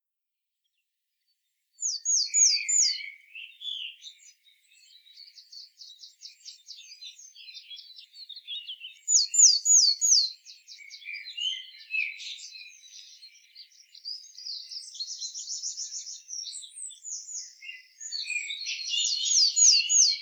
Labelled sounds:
Willow Tit (Poecile montanus)
- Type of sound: song
- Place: Saarn-Mendener Ruhraue, Mülheim, Nordrhein-Westfalen, Germany
- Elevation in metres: 40
- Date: 2016-04-10 15:15